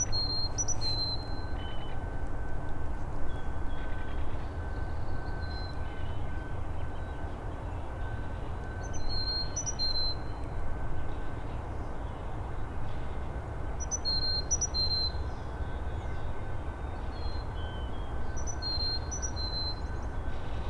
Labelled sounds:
Black-capped Chickadee (Poecile atricapillus)
- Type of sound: song
- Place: Environmental Learning Center, Fort Collins, Larimer Cty., Colorado, United States
- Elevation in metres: 1488
- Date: 2012-04-10 08:37
- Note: 'mutated' chick-a-dee song